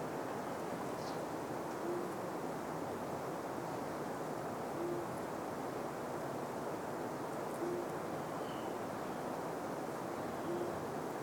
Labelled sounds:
Long-eared Owl (Asio otus)
- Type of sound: song